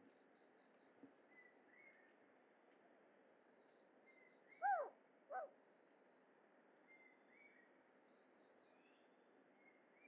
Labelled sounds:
Collared Scops Owl (Otus lettia)
- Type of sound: duet